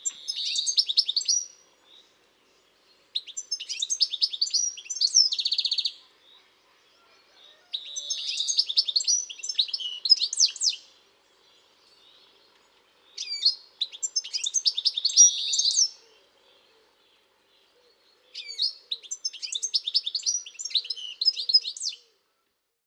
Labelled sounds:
European Goldfinch (Carduelis carduelis)
- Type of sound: song